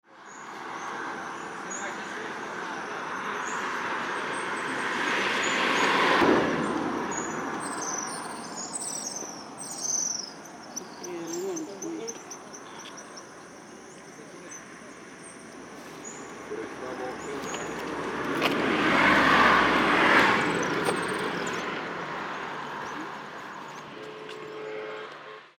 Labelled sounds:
Mangrove Sunbird (Anthreptes gabonicus)
- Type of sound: call
- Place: Ankasa NR, Ghana
- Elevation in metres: 100
- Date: 2017-11-07 16:03